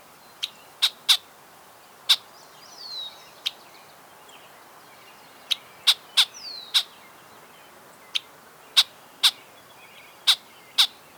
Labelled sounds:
Red-winged Blackbird (Agelaius phoeniceus)